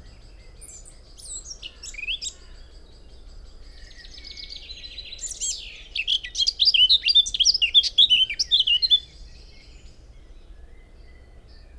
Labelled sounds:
Eurasian Blackcap (Sylvia atricapilla)
- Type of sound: song